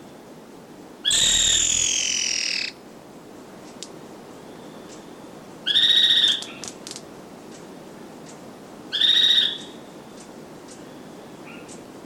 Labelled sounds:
Rufous-headed Pygmy Tyrant (Pseudotriccus ruficeps)
- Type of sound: call